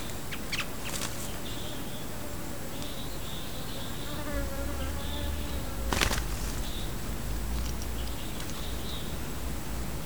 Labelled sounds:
Madagascar Green Pigeon (Treron australis)
- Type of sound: song